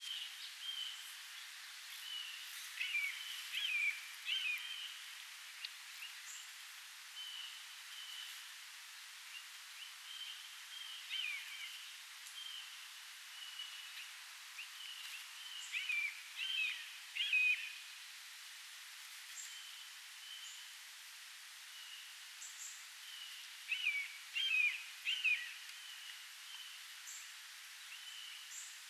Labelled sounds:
Red-shouldered Hawk (Buteo lineatus)
- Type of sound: flight call
- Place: Ruston, Louisiana, United States
- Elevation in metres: 58
- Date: 2023-09-23 11:41
- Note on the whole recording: Recorded with Merlin Bird ID while walking my dog. Used OcenAudio to normalize to -3.0dB and Apple Audio's Highpass Filter plugin at 1,842Hz and -3.0dB res to reduce road noise. Red-shouldered Hawk was flying alone above pine trees